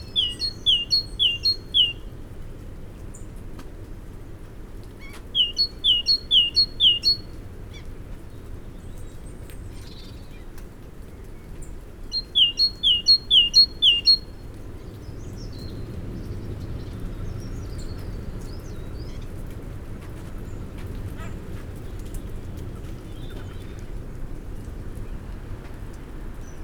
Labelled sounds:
Great Tit (Parus major)
- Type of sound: song